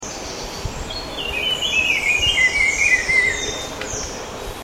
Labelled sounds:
Flame-templed Babbler (Dasycrotapha speciosa)
- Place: Mt Kanla-on, Negros, Philippines
- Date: 2009-04-29 12:00